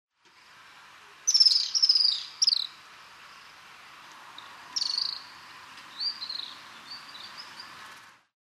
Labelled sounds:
Little Swift (Apus affinis)
- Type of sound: call
- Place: Pretoriuskop area, Kruger National Park, Mpumalanga, South Africa
- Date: 2013-02-13 16:00